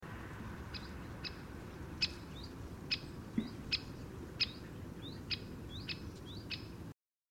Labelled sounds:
Great Spotted Woodpecker (Dendrocopos major)
- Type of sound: call
- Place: Versailleux, Ain, Auvergne-Rhône-Alpes, France
- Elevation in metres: 280
- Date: 2018-11-03 17:00